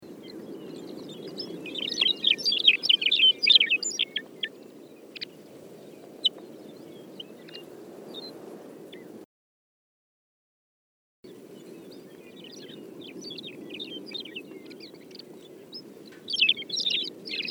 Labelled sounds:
Thick-billed Longspur (Rhynchophanes mccownii)
- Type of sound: call, song
- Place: Judith Gap, Wheatland County, Montana, United States
- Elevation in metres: 1500
- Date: 2015-06-09 07:31
- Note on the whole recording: three birds interacting in aggressive fashion, note brief chatter, narration at end, some wind noise